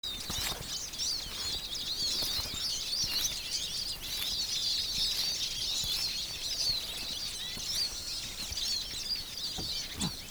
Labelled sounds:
Eurasian Siskin (Spinus spinus)
- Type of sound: song
- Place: Kilemarskiy rayon, Respublika Mariy El, Russian Federation
- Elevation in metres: 90
- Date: 2016-04-02 07:00